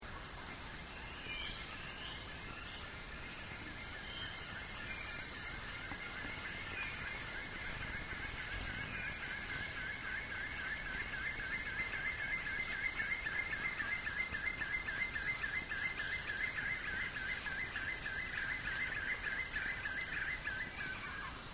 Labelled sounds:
Black-fronted Nunbird (Monasa nigrifrons)
- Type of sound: song
- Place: Peru Sachavacayoc Lodge, Tambopata, Peru
- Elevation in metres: 270
- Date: 2003-09-24 6:30